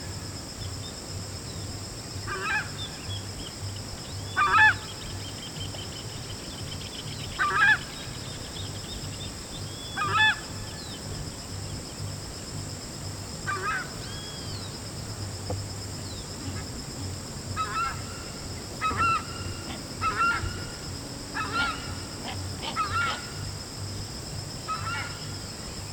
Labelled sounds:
Southern Screamer (Chauna torquata)
- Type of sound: song
- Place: Carlos Pellegrini, Corrientes, Argentina
- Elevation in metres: 70
- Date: 2017-03-31 08:30